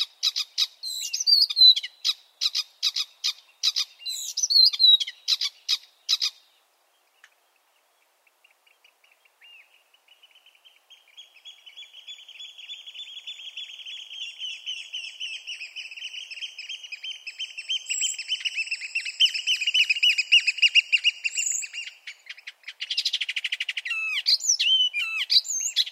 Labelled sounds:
Icterine Warbler (Hippolais icterina)
- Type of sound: song